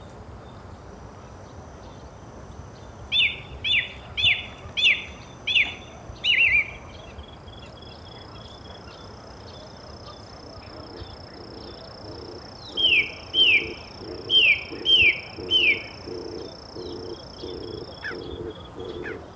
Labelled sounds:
White-collared Blackbird (Turdus albocinctus)
- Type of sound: song